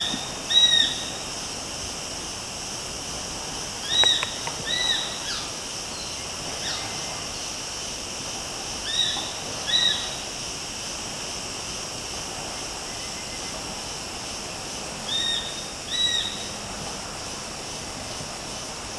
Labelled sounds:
Besra (Accipiter virgatus)
- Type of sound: call
- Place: Heping District, Taichung City, Taiwan
- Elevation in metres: 1000
- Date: 2019-05-31 06:00